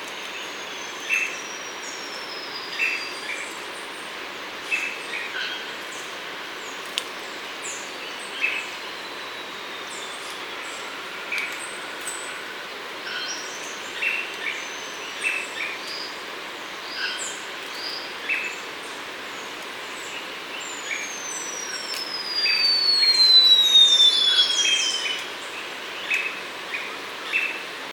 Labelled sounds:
Sharpbill (Oxyruncus cristatus)
- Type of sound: song